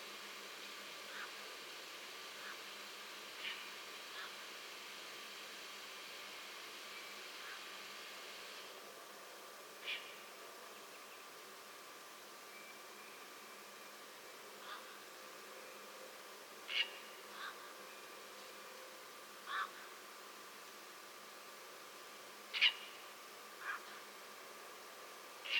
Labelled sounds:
Purple Heron (Ardea purpurea)
- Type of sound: nocturnal flight call